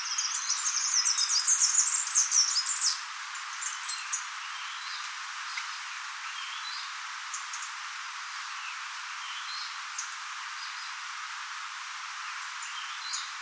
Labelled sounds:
Three-striped Warbler (Basileuterus tristriatus)
- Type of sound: song